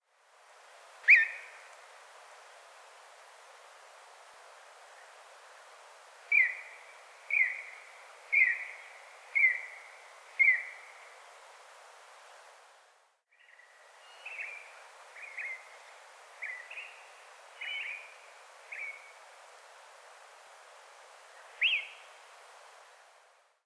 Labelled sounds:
Singing Honeyeater (Gavicalis virescens)
- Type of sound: call
- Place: Mount Remarkable National Park (near Wilmington), South Australia, Australia
- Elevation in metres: 300
- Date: 2013-07-07 16:44